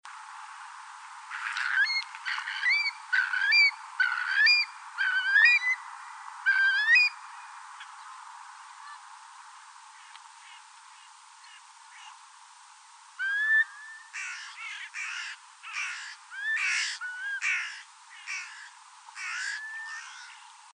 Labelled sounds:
Eurasian Curlew (Numenius arquata)
- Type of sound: call
- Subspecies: arquata
- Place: Cresswell Pond, Northumberland, United Kingdom
- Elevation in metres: 4
- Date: 2010-12-09 15:30